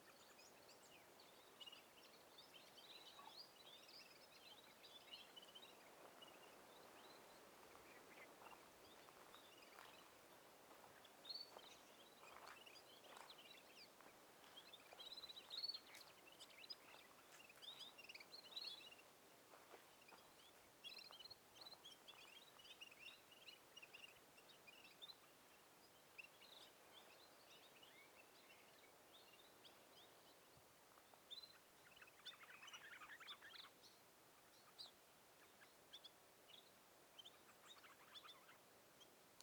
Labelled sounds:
Yemen Linnet (Linaria yemenensis)